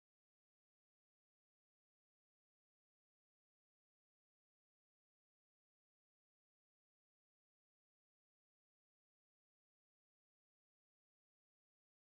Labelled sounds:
Mourning Wheatear (Oenanthe lugens)
- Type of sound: song